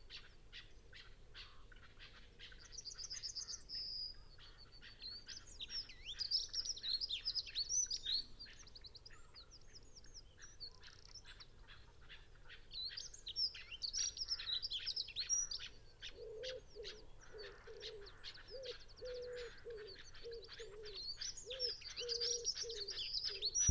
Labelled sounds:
Red-legged Partridge (Alectoris rufa)
- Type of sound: call